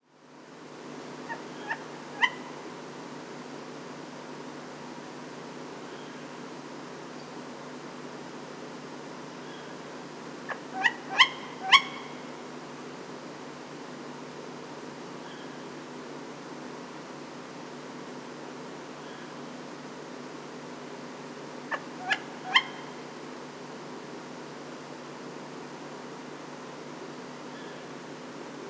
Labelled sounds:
Tawny Owl (Strix aluco)
- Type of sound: call, song
- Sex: female, male
- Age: adult
- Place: Nävekvarn, Nyköping Municipality, Södermanlands län, Sweden
- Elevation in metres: 40
- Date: 2022-04-30 02:40